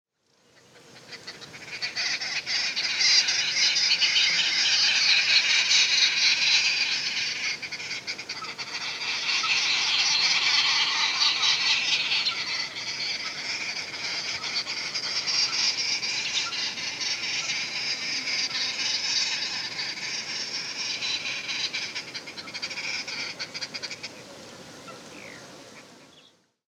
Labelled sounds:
Arrow-marked Babbler (Turdoides jardineii)
- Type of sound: call
- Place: Manyeleti Game Reserve, South Africa
- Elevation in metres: 360
- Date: 2023-08-30 08:30